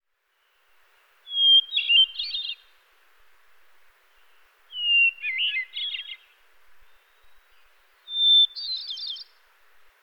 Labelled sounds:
Hermit Thrush (Catharus guttatus)
- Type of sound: song
- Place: May Lake, Yosemite NP, California, United States
- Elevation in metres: 2700
- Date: 2008-06-30 19:10